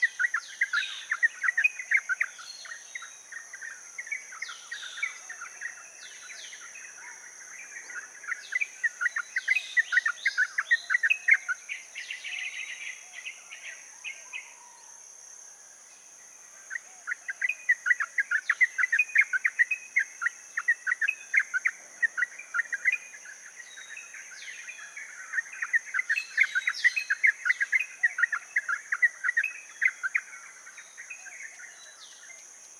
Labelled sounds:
Yellow-vented Bulbul (Pycnonotus goiavier)
- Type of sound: call